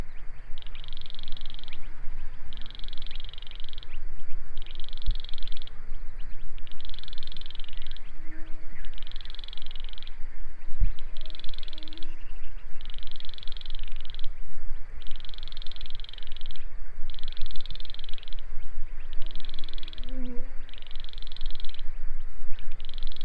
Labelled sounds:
Baillon's Crake (Zapornia pusilla)
- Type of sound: song
- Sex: male
- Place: Gmina Stepnica (near Smiec), Powiat goleniowski, Zachodniopomorskie, Poland
- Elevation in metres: 0
- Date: 2022-06-09 22:00
- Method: in the hand